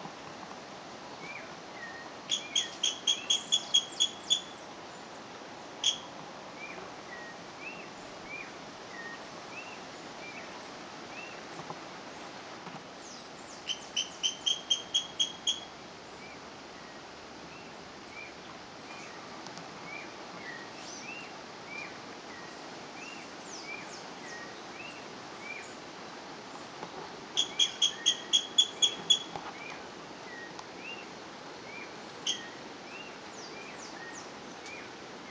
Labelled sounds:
Scale-crested Pygmy Tyrant (Lophotriccus pileatus)
- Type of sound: song